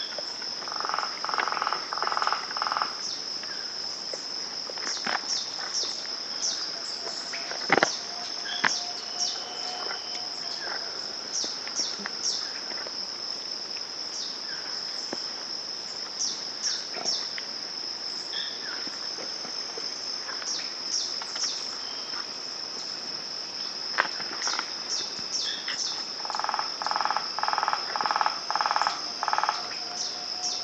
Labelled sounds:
Rufous-breasted Piculet (Picumnus rufiventris)
- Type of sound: trumming
- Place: Wildsumaco, 5km NW Guagua Sumaco, Napo, Ecuador
- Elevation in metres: 1400
- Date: 2011-11-14 16:40
- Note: In secondary forest with bamboo. natural voc. Bird was not seen but I saw it at the same spot a month earlier